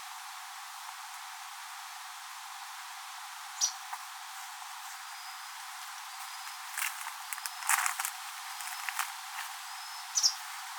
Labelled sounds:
White Wagtail (Motacilla alba)
- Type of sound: call